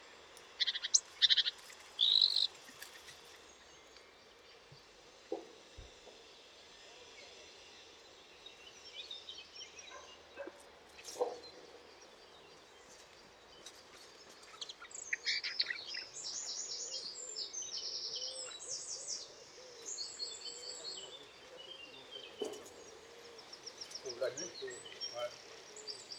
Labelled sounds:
Marsh Warbler (Acrocephalus palustris)
- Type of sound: mimicry/imitation, song
- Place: Gif-sur-Yvette, Essonne, Île-de-France, France
- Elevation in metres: 60
- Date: 2020-05-21 09:00